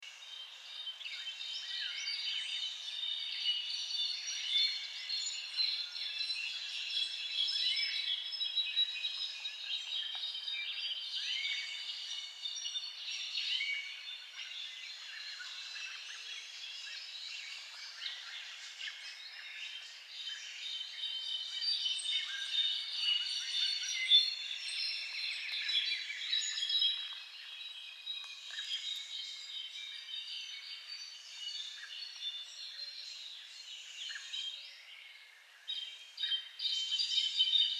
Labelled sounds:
Brown-backed Solitaire (Myadestes occidentalis)
- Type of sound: song
- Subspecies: occidentalis
- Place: Reserva Ecológica Sierra de San Juan--La Noria, Nayarit, Mexico
- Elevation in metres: 1300
- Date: 2019-04-26 06:18
- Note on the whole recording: more than one bird singing at dawn; best after 0:55